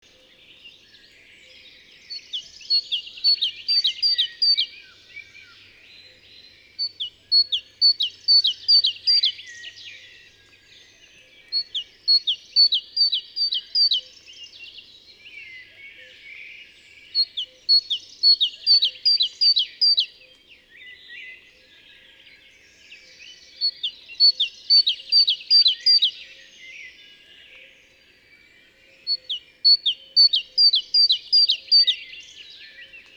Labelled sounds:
Great Tit (Parus major)
- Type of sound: song
- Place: Faucogney-et-la-Mer, Haute-Saône, Franche-Comté, France
- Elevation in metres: 500
- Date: 2013-05-16 06:00